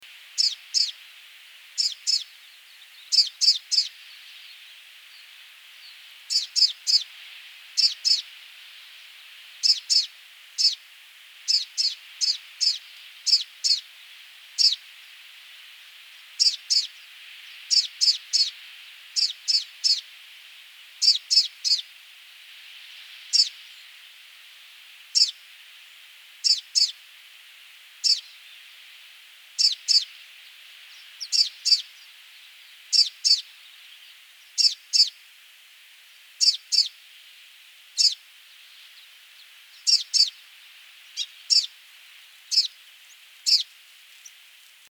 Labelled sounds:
Orange-breasted Sunbird (Anthobaphes violacea)
- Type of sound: call
- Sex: female, male
- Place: Porter Rd, S of Roo Els, Overberg District Municipality, Western Cape, South Africa
- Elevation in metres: 10
- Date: 2019-11-20 06:21